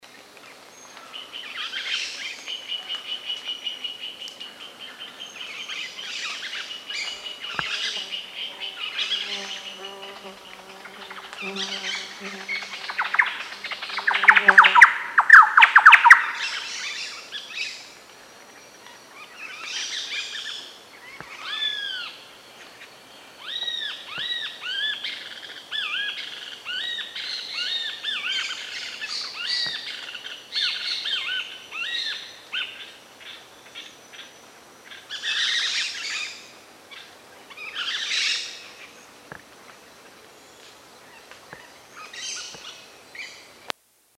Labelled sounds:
White-eared Parakeet (Pyrrhura leucotis)
- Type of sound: call
- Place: Reserva Natural da Vale do Rio Doce, ES, Brazil
- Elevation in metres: 40
- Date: 2001-01-16 08:40